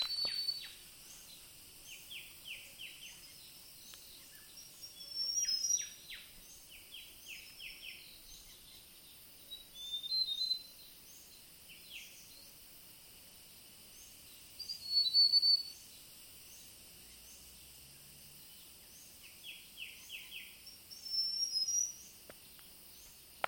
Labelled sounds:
Mountain Tailorbird (Phyllergates cucullatus)
- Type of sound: song
- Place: Mount Kinabalu, Mempening Trail, Sabah, Borneo, Malaysia
- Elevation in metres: 1750
- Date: 2016-03-23 02:00